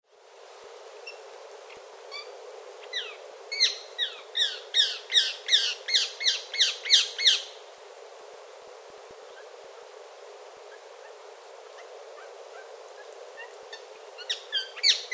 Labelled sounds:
Rose-ringed Parakeet (Psittacula krameri)
- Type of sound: song
- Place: Grote Veld, Meijendel, Wassenaar, ZH, Netherlands
- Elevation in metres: 6
- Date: 2011-08-20 07:50